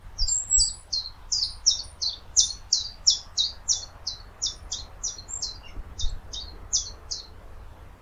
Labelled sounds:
Common Chiffchaff (Phylloscopus collybita)
- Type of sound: song
- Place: Limoges, Haute-Vienne, Nouvelle-Aquitaine, France
- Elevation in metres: 220
- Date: 2018-10-25 12:22